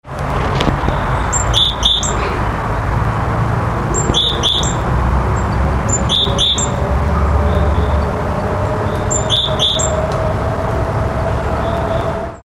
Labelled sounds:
Great Tit (Parus major)
- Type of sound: song
- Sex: male
- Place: Mynbaev, Zhambyl District, Almaty Province, Kazakhstan
- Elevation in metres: 800
- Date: 2009-04-19 12:30